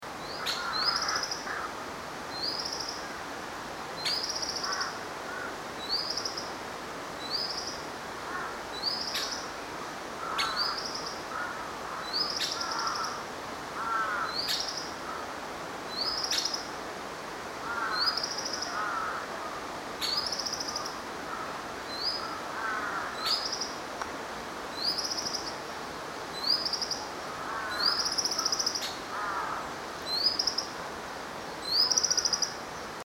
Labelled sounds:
Plumbeous Water Redstart (Phoenicurus fuliginosus)
- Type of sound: call, song
- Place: west of Gawacun and Qiujixiang, Sichuan, China
- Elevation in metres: 2700
- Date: 2014-07-18 14:41
- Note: Bird along river running through small town (Gawacun). Not seen by recordist - I was focusing on two Great Spotted Woodpeckers at the time (XC302359). Recorded with internal microphone of Edirol R09-HR